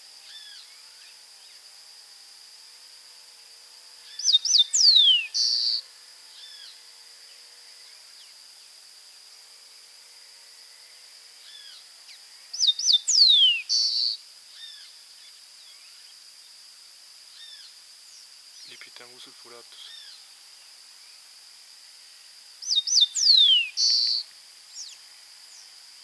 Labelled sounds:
Rufous-collared Sparrow (Zonotrichia capensis)
- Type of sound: song